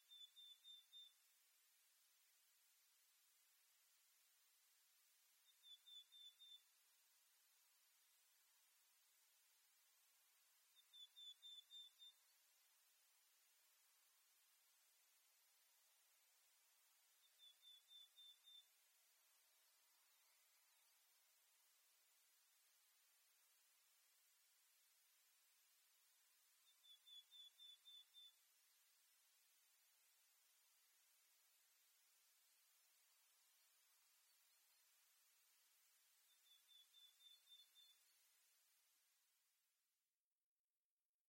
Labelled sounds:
Willow Tit (Poecile montanus)
- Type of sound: song